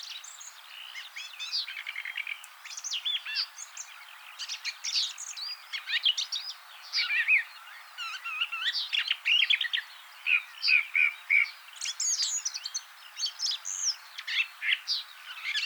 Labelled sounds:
Song Thrush (Turdus philomelos)